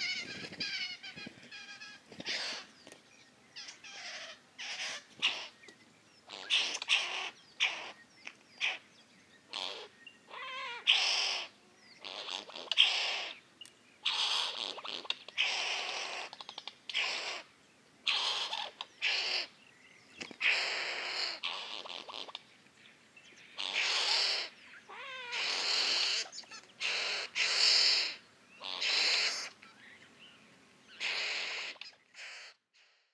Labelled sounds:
Spotted Bowerbird (Chlamydera maculata)